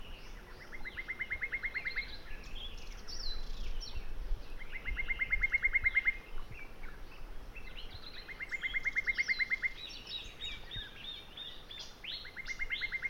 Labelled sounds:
Grey-capped Warbler (Eminia lepida)
- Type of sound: song
- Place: Kawamwaki Farm Forest, Tigoni, Kiambu County, Kenya
- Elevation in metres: 2000
- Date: 2018-01-13 17:30